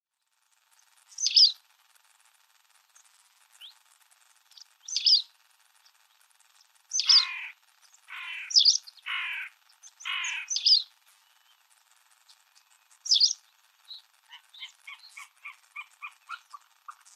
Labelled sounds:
White Wagtail (Motacilla alba)
- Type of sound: call, flight call
- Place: Põgari-Sassi, Haapsalu linn, Lääne maakond, Estonia
- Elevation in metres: 0
- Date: 2017-09-14 08:03
- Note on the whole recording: Migration and resting during migration. Recorded from webcam Põgari-Sassi, Ridala Parish, Lääne maakond, Estonia. Soundsystem of this cam usually not good